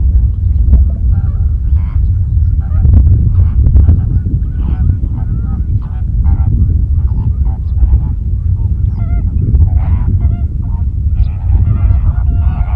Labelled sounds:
Greater Flamingo (Phoenicopterus roseus)
- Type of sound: call
- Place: Sewesterpan, De Brug, Bloemfontein, Free State, South Africa
- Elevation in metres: 1300
- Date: 2023-08-26 09:00